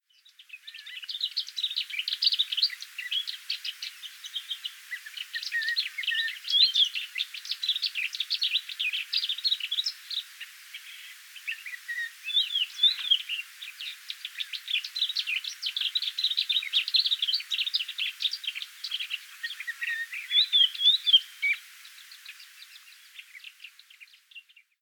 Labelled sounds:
Garden Warbler (Sylvia borin)
- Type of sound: song
- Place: City of Matlosana, Southern DC, North West, South Africa
- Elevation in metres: 1300
- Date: 2020-02-02 15:00
- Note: Bird calling from thick riverine vegetation